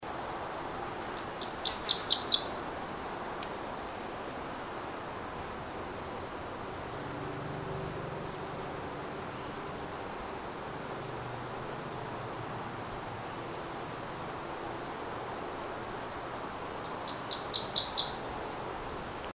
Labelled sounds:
Black-throated Blue Warbler (Setophaga caerulescens)
- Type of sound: song
- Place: Appalachian Trail, near New Found Gap, Sevier, Tennessee, United States
- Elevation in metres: 1700
- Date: 2013-06-23 12:30